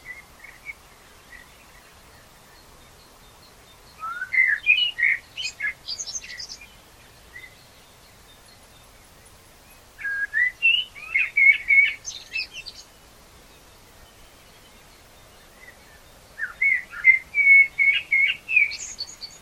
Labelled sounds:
Common Blackbird (Turdus merula)
- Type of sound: song